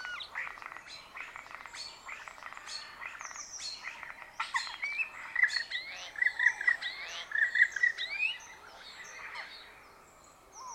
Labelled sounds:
Common Starling (Sturnus vulgaris)
- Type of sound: song